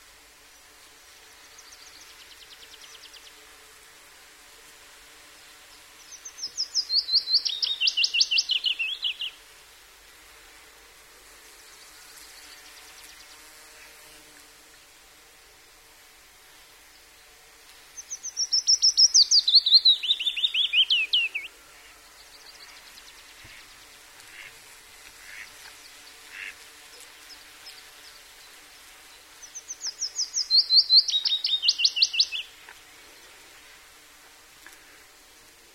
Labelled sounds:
Willow Warbler (Phylloscopus trochilus)
- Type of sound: song